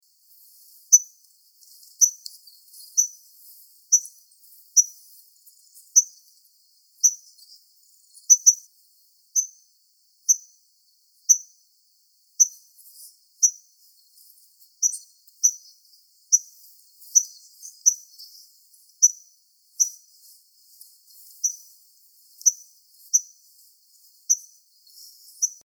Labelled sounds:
Vinaceous Rosefinch (Carpodacus vinaceus)
- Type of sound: call
- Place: Shen Nongjia NR, China
- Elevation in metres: 2000
- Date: 2021-09-10 09:19